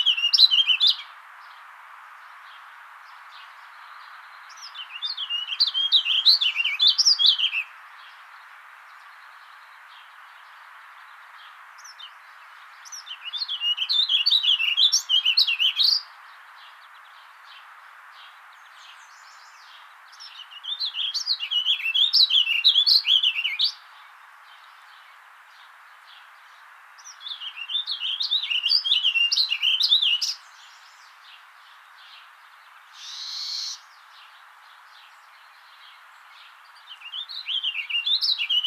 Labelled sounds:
Warbling Vireo (Vireo gilvus)